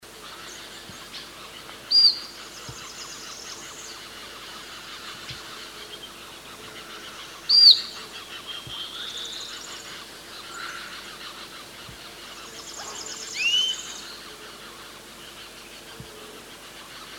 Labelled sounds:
Thick-billed Euphonia (Euphonia laniirostris)
- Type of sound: call, song
- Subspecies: hypoxantha
- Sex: male
- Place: Loja: 'Reserva Jorupe' ca. 4 km E Macará, Ecuador
- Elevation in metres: 870
- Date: 2005-03-01 11:00